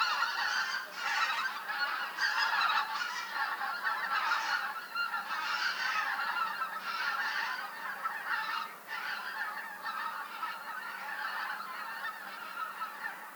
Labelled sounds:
Greater White-fronted Goose (Anser albifrons)